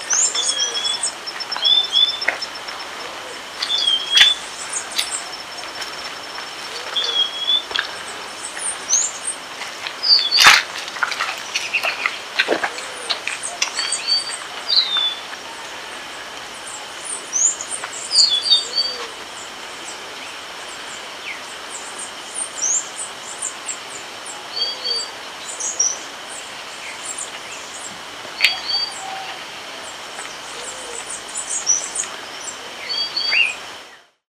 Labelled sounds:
Velvet-fronted Euphonia (Euphonia concinna)
- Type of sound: song